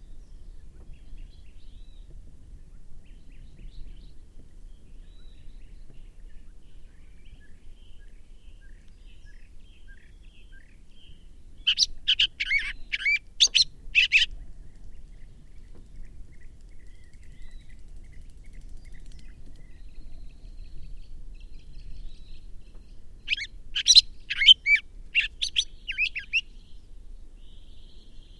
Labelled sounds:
Curve-billed Thrasher (Toxostoma curvirostre)